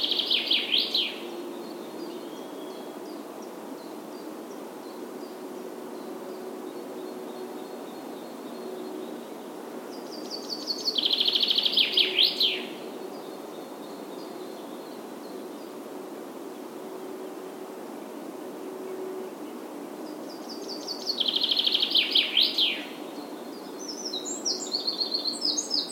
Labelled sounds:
Common Chaffinch (Fringilla coelebs)
- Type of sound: song